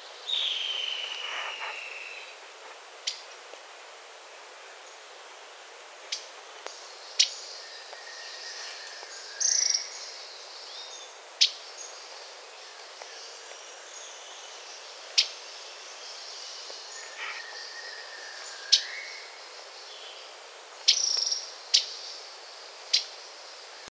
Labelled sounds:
Grey-and-gold Warbler (Myiothlypis fraseri)
- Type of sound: call